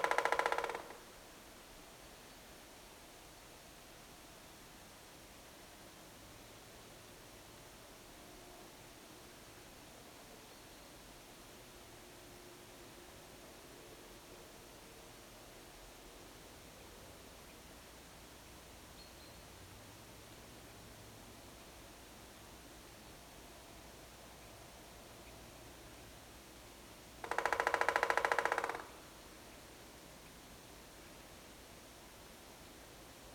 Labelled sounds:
Eurasian Three-toed Woodpecker (Picoides tridactylus)
- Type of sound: drumming